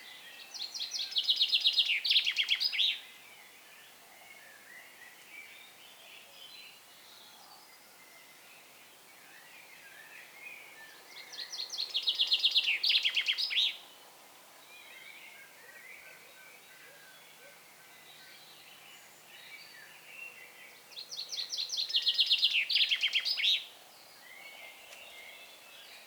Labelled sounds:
Common Chaffinch (Fringilla coelebs)
- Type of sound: song